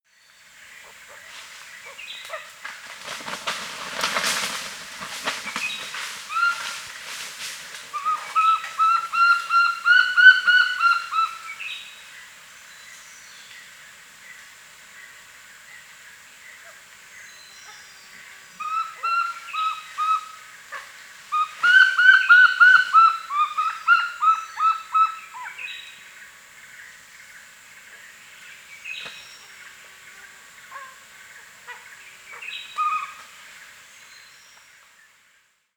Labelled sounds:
Bushy-crested Hornbill (Anorrhinus galeritus)
- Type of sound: call
- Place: Khlong Suan, Khlong Saeng Wildlife Sanctuary, Suratthani Province, Thailand
- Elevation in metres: 110
- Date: 2016-03-02 08:55
- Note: This flock comprised of approximately 10 individuals